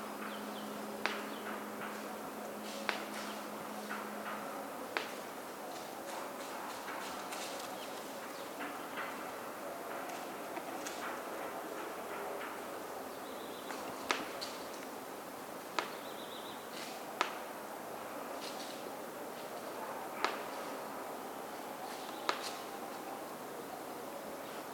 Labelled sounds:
Northern Raven (Corvus corax)
- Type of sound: pair calling and bill snapping